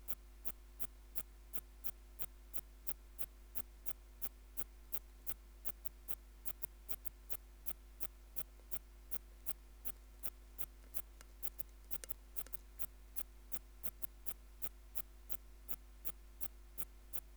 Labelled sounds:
Sickle-bearing Bush-cricket (Phaneroptera falcata)